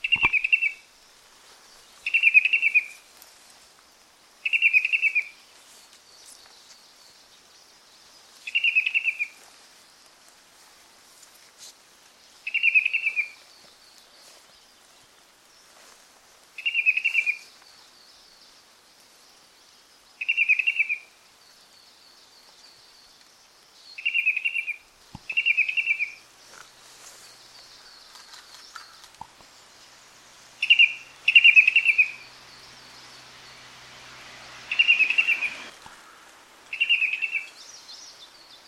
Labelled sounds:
Collared Grosbeak (Mycerobas affinis)
- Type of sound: song
- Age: adult
- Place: Jiuzhaigou National Park, Sichuan, China
- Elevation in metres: 2500
- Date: 2016-05-28 07:00